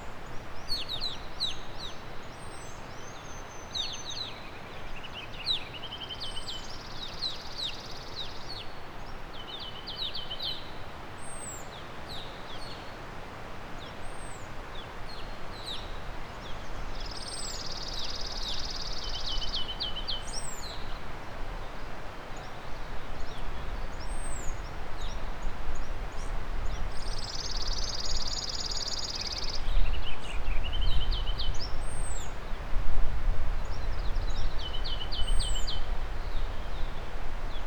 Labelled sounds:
Ruby-crowned Kinglet (Corthylio calendula)
- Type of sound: song